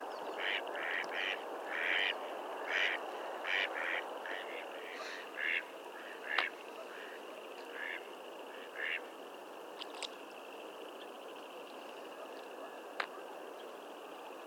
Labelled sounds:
Mexican Duck (Anas diazi)
- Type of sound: call
- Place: Parque Estatal Sierra Morelos, Toluca de Lerdo, Toluca, Estado de México, Mexico
- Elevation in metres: 2700
- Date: 2021-10-27 08:00
- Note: wildtronics mono amplified TAscam Dr05 fog, I saw the silhouette but no more.. I know, sure, Mexican Duck